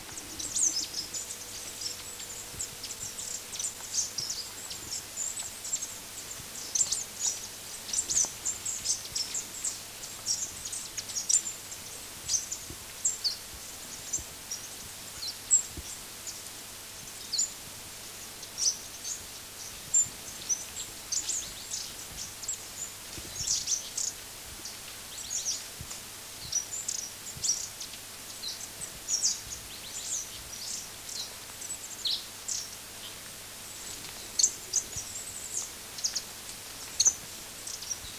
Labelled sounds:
Black-throated Bushtit (Aegithalos concinnus)
- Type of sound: call
- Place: Lalitpur (near Godawari), Bagmati, Central Development Region, Nepal
- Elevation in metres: 2300
- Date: 1986-12-28 09:50
- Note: Small party in middle storey, on forested slope at 2300m